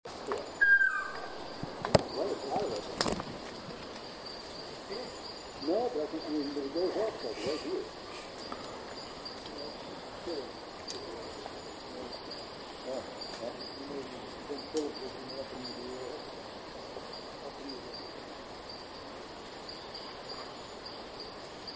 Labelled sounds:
Red-breasted Coua (Coua serriana)
- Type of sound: call
- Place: Chez Aroll, Masoala NP, Madagascar
- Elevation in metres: 200
- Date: 2013-11-09 10:00